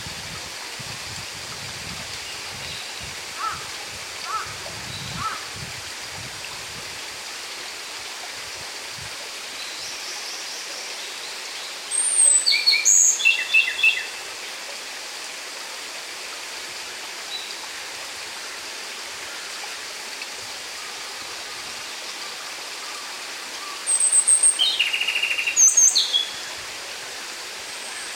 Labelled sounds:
Okinawa Robin (Larvivora namiyei)